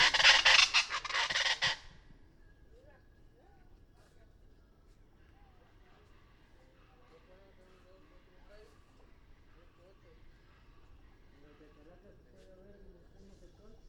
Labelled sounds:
West Mexican Chachalaca (Ortalis poliocephala)
- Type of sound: song
- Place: Ventanilla, Mazunte, Santa María Tonameca, Oaxaca, Mexico
- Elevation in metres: 60
- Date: 2021-01-09 07:30